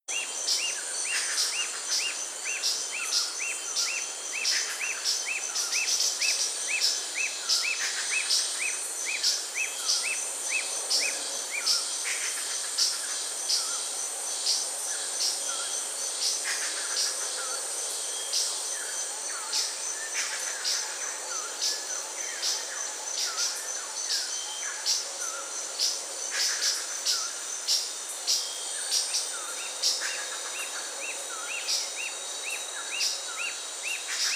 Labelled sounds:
Grey-cheeked Nunlet (Nonnula frontalis)
- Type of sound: song
- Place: Rio Claro reserve, San Francisco, Antioquia, Colombia
- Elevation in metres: 320
- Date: 2018-07-11 17:50